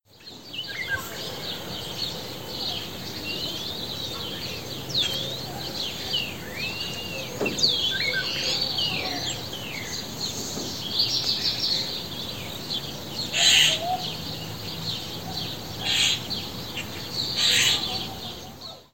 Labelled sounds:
Spotless Starling (Sturnus unicolor)
- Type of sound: imitation, song, mimicry/imitation
- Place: Cuenca Alta del Manzanares (near Soto del Real), Madrid, Comunidad de Madrid, Spain
- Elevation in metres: 950
- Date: 2020-05-27 20:42